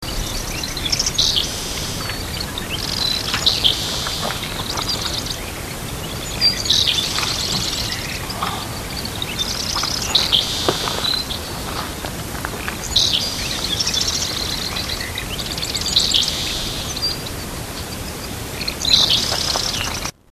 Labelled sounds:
Seaside Sparrow (Ammospiza maritima)
- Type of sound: song
- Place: Elliott Island Road, Dorchester County, Maryland, United States
- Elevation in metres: 0
- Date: 2009-07-05 19:30
- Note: Submitted to show typical summer marsh cacophony